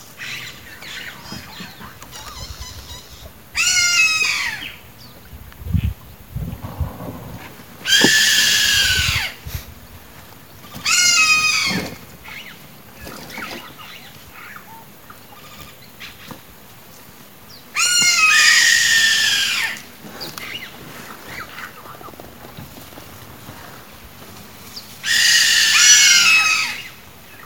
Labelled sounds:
Black Caracara (Daptrius ater)
- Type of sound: song
- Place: Laguna el peregrino, Caqueta, Colombia
- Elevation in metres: 160
- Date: 2018-10-17 14:45